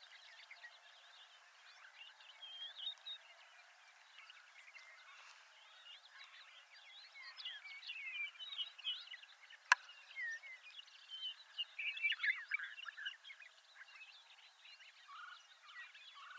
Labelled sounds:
Western Meadowlark (Sturnella neglecta)